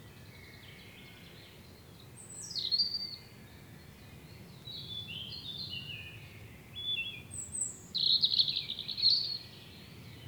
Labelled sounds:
European Robin (Erithacus rubecula)
- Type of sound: song